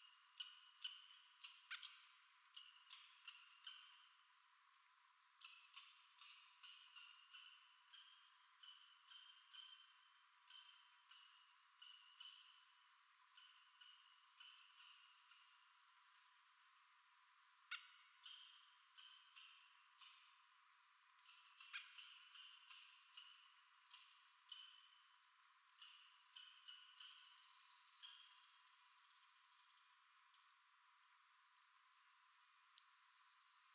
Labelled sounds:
Cooper's Hawk (Accipiter cooperii)